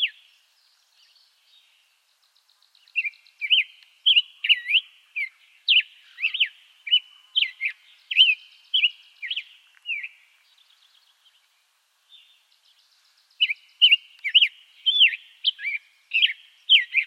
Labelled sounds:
Hepatic Tanager (Piranga hepatica)
- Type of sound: song